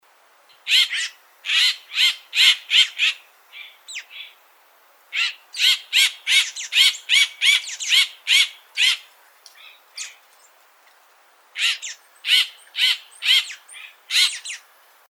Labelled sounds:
Northern Mountain Cacique (Cacicus leucoramphus)
- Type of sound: call
- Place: RNA Loro Orejiamarillo, Jardín, Antioquia, Colombia
- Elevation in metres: 2900
- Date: 2013-03-26